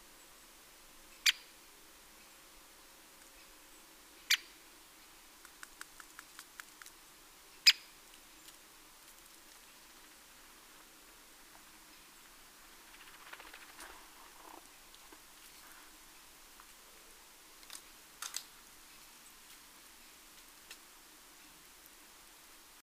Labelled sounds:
Great Spotted Woodpecker (Dendrocopos major)